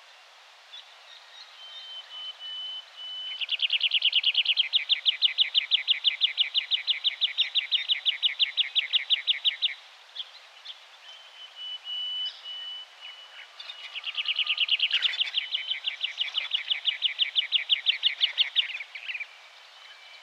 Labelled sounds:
White-winged Triller (Lalage tricolor)
- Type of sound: song